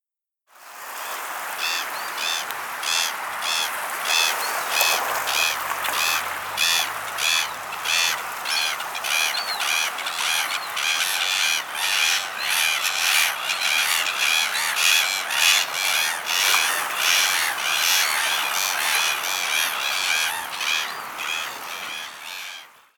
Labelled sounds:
Hartlaub's Gull (Chroicocephalus hartlaubii)
- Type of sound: alarm call
- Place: Greater Hermanus (near Van Dyks Bay), Overberg DC, Western Cape, South Africa
- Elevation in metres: 0
- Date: 2012-09-25 12:00